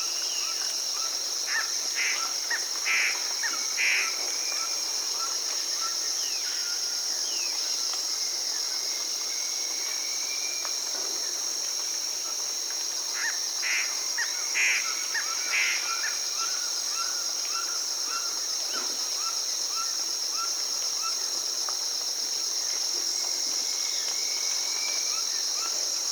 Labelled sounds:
Grey Antbird (Cercomacra cinerascens)
- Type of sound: song